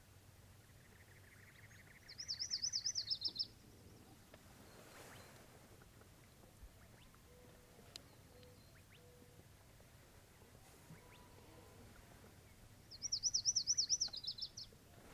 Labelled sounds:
Lucy's Warbler (Leiothlypis luciae)
- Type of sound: song
- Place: Madera Wash area, Pima County, Arizona, United States
- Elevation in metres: 1100
- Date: 2016-04-27 06:00